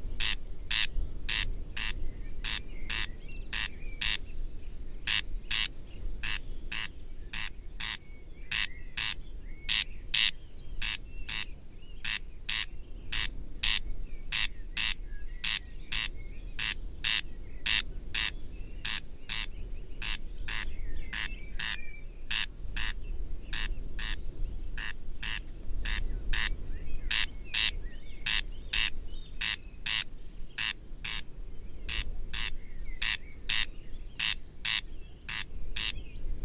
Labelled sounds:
Corn Crake (Crex crex)
- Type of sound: song